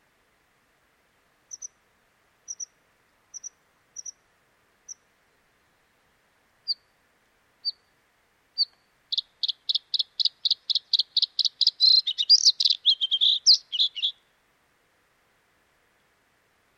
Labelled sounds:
Bluethroat (Luscinia svecica)